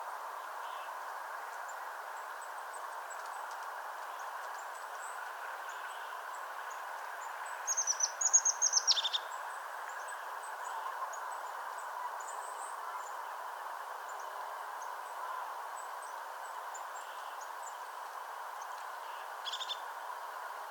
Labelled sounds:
European Crested Tit (Lophophanes cristatus)
- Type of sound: call